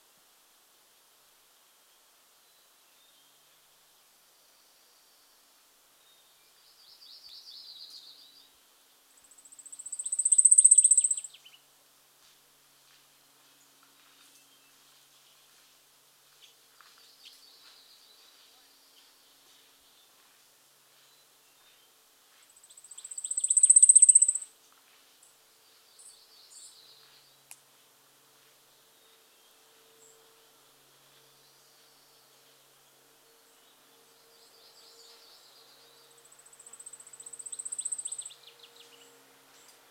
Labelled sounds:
Blackpoll Warbler (Setophaga striata)
- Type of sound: song